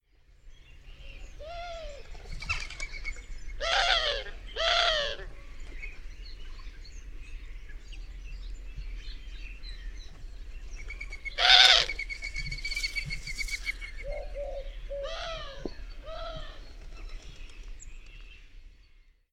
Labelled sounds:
Eurasian Collared Dove (Streptopelia decaocto)
- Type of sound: call
- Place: Estany d'Ivars-Vilasana, El Pla d'Urgell, Catalunya, Spain
- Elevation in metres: 240
- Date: 2020-01-04 10:30